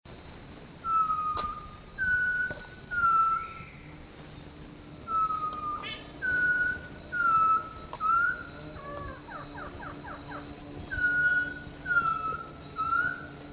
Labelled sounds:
Tawny-faced Quail (Rhynchortyx cinctus)
- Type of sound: song
- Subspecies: australis
- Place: 30km SE San Lorenzo, Esmeraldas, Ecuador
- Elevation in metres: 120
- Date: 1997-07-26 18:20
- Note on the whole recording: Low in understory for forest. Not seen; response to whistled imitation?